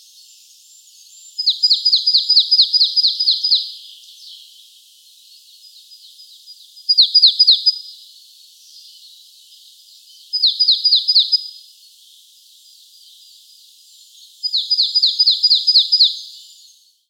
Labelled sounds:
Marsh Tit (Poecile palustris)
- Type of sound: song